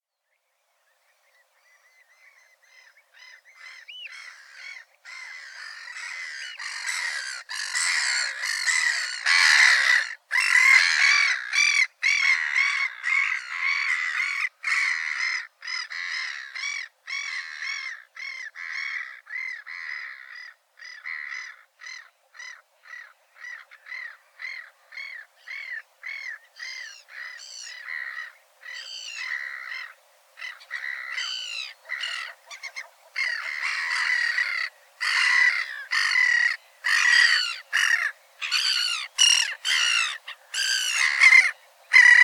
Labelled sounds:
Black-headed Gull (Chroicocephalus ridibundus)
- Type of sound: call
- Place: Speicherkoog-Süd 2, Barlt, Dithmarschen, Schleswig-Holstein, Germany
- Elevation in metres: 0
- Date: 2013-07-04 21:46
- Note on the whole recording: At the shore of the wadden sea